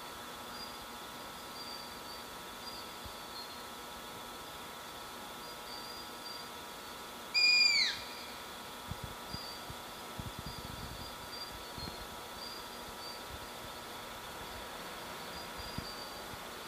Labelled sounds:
Striped Owl (Pseudoscops clamator)
- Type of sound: CALL